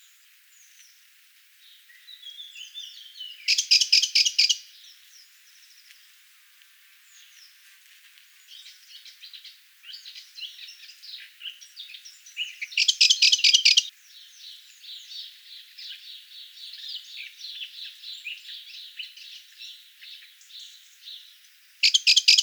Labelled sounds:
Sardinian Warbler (Curruca melanocephala)
- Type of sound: call